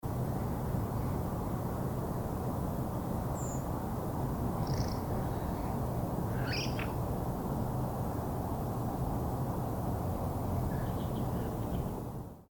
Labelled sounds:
Mistle Thrush (Turdus viscivorus)
- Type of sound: nocturnal flight call
- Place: Pihlajamäki, Helsinki, Uusimaa, Finland
- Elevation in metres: 40
- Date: 2020-10-12 01:52